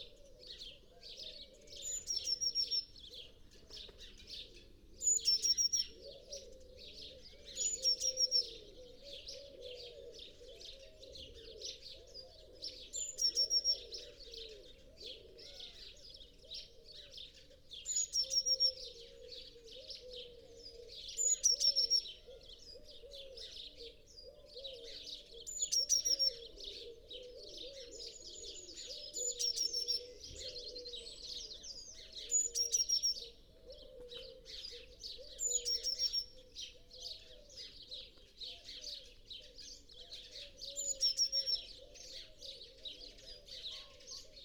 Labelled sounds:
Eurasian Blue Tit (Cyanistes caeruleus)
- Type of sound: call